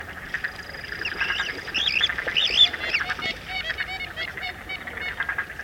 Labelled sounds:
Pink-eared Duck (Malacorhynchus membranaceus)
- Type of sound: call
- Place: Lake Cargelligo, New South Wales, Australia
- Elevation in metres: 170
- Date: 2013-09-26 18:30
- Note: Whistling call at beginning of track